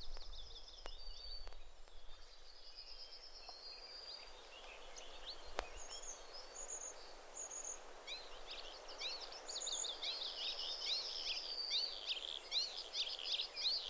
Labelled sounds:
Bluethroat (Luscinia svecica)
- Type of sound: song